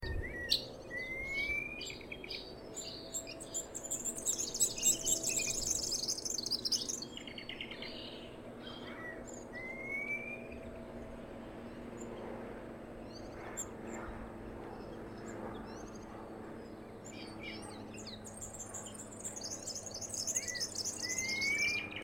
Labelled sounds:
Brown Quail (Synoicus ypsilophorus)
- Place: Fingal Head, Tweed Shire Council, New South Wales, Australia
- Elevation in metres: 10
- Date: 2021-01-24 09:00
- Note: A bird calling from grassland near the beach. The audio has been edited using Audacity to reduce noise from a plane overhead